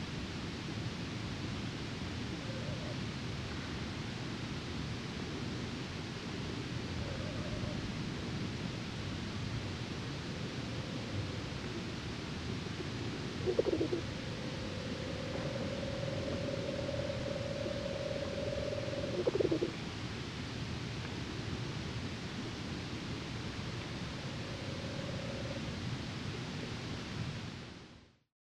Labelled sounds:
Lesser Nighthawk (Chordeiles acutipennis)